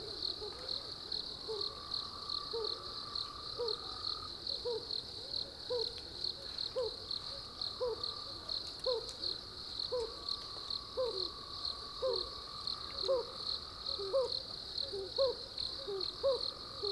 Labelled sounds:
Pallid Scops Owl (Otus brucei)
- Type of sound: song
- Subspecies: brucei
- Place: Takhirkol, Kazakhstan
- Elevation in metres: 210
- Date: 2011-04-13 21:39